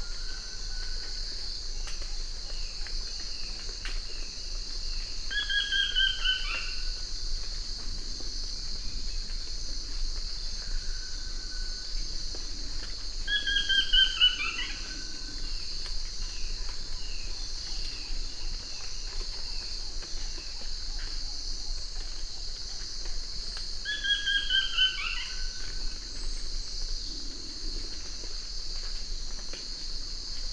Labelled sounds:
Buff-throated Foliage-gleaner (Automolus ochrolaemus)
- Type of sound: song